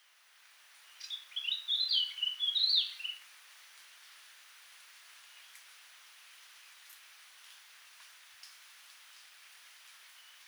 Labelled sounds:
White-browed Crombec (Sylvietta leucophrys)
- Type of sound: song
- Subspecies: leucophrys
- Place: Gatamaiyu Forest Reserve, Kiambu County, Kenya
- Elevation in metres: 2300
- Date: 2018-09-09 11:00